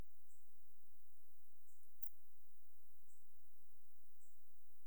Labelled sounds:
Striated Bush-cricket (Pachytrachis striolatus)
- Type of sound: ? calling song
- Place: Friaul, Medeazza (45°44'N, 13°45'E), 3 ix 2013, coll. Martina Heller, location:, Italy
- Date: 2013-09-11